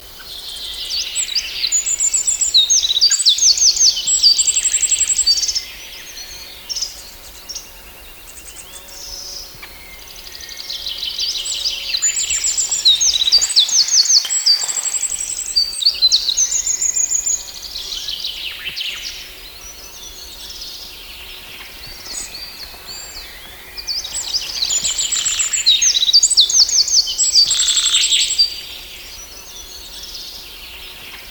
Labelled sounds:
Eurasian Wren (Troglodytes troglodytes)
- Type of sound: song
- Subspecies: cypriotes
- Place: Akseki NP, Antalya Province, Turkey
- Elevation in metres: 700
- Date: 2015-06-05 10:00